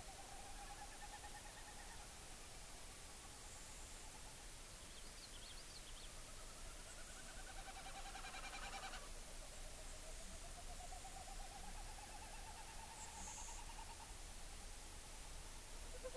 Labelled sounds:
Wilson's Snipe (Gallinago delicata)